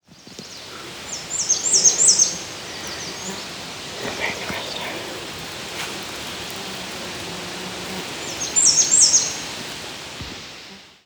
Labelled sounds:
American Redstart (Setophaga ruticilla)
- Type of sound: song
- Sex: male
- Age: adult
- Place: George W Mead SWA - west, Marathon County, Wisconsin, United States
- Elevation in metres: 340
- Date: 2023-06-22 13:12